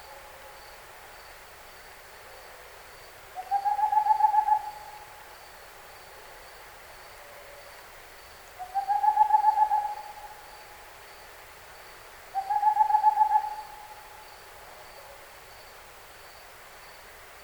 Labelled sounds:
Boreal Owl (Aegolius funereus)
- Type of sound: song